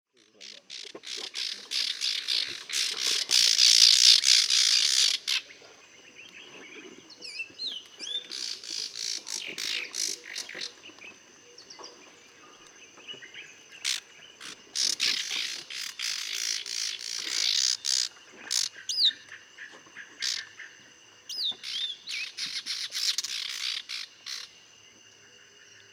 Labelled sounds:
Fraser's Forest Flycatcher (Fraseria ocreata)
- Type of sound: call
- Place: Kakum NP, Ghana
- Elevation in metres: 140
- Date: 2017-11-04 08:00
- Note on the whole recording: Call from one pair